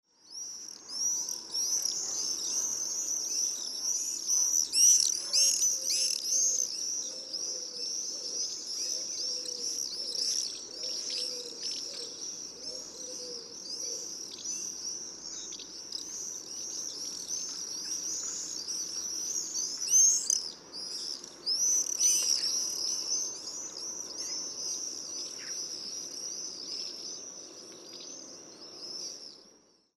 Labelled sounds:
Common Swift (Apus apus)
- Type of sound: flight call
- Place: Tykocin, Podlaskie Voivodeship, Poland
- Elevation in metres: 110
- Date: 2018-05-28 20:00